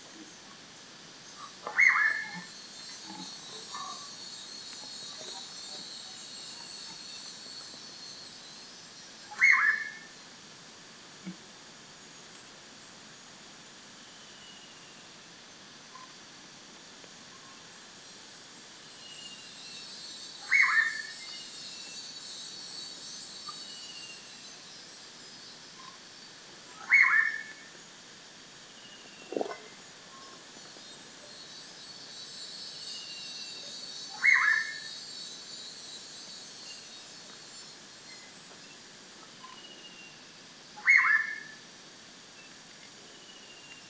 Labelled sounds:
Bar-bellied Pitta (Hydrornis elliotii)
- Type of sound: call